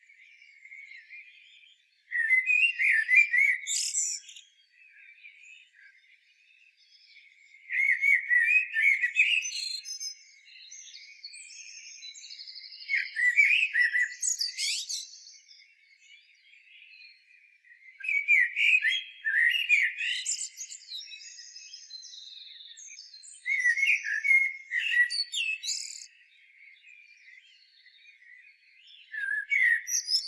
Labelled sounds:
Common Blackbird (Turdus merula)
- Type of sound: song